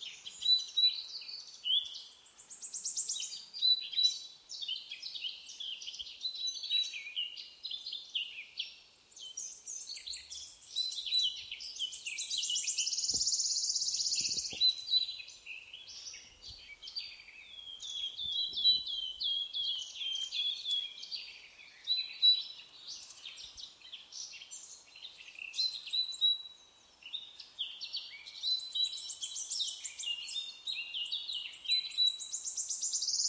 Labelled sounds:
Wood Warbler (Phylloscopus sibilatrix)
- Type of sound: song